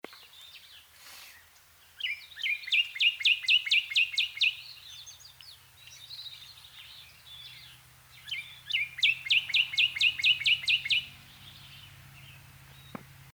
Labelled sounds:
Northern Cardinal (Cardinalis cardinalis)
- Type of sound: song
- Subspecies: superbus
- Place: Green Valley, Pima County, Arizona, United States
- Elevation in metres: 1300
- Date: 2019-08-04 08:00